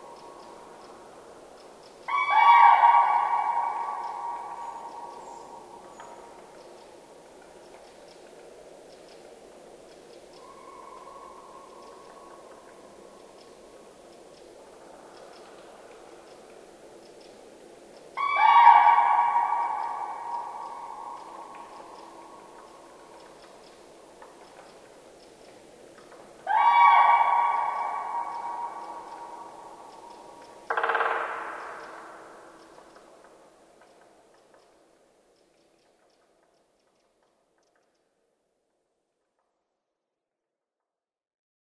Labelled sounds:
Common Crane (Grus grus)